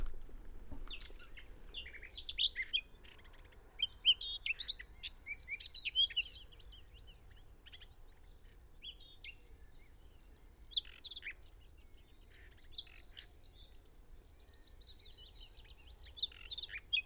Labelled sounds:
Eurasian Blackcap (Sylvia atricapilla)
- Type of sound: song
- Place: Ryedale District (near West Lutton), North Yorkshire, England, United Kingdom
- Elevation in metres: 100
- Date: 2017-05-02 06:47